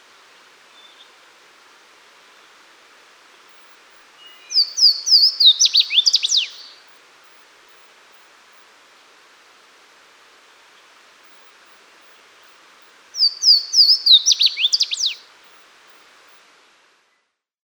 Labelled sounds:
Louisiana Waterthrush (Parkesia motacilla)
- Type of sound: song